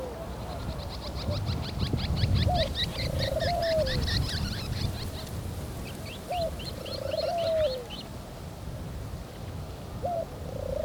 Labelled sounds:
Scissor-tailed Kite (Chelictinia riocourii)
- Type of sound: call, song
- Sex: female, male
- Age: adult
- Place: Mairi (near Maiduguri), Jere, Borno, Nigeria
- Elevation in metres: 320
- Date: 2022-02-23 17:30